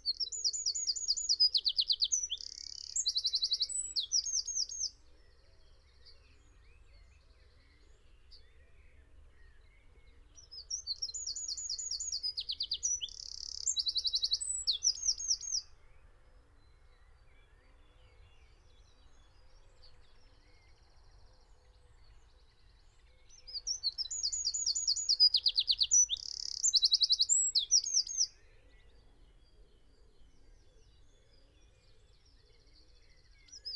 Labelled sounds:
Eurasian Wren (Troglodytes troglodytes)
- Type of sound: song